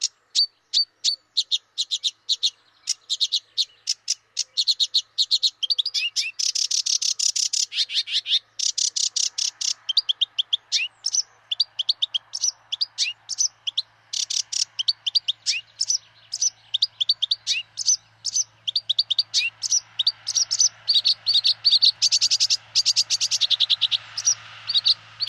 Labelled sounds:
Sedge Warbler (Acrocephalus schoenobaenus)
- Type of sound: song